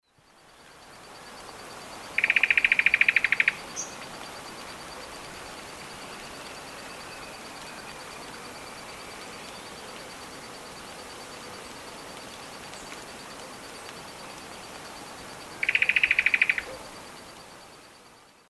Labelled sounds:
Elegant Crescentchest (Melanopareia elegans)
- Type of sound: alarm call
- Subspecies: elegans
- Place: Loja: Sozoranga area, Ecuador
- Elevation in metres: 1700